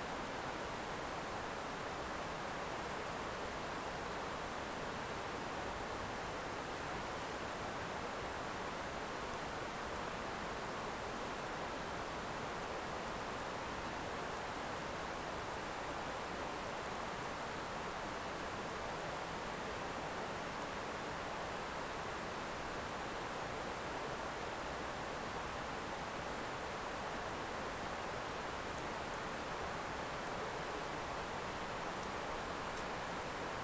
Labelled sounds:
Tawny Owl (Strix aluco)
- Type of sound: song